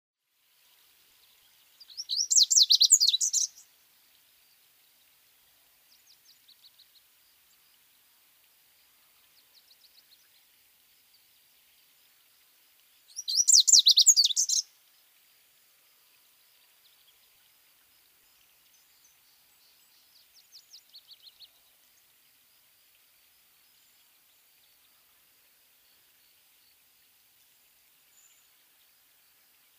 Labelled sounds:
Lazuli Bunting (Passerina amoena)
- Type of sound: song
- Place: Proctor Valley Rd, San Diego County, California, United States
- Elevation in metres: 170
- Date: 2020-04-20 08:55